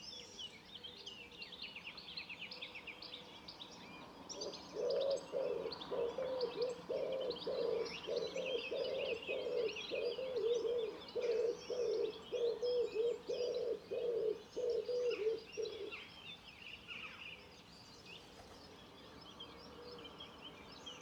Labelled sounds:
Common Wood Pigeon (Columba palumbus)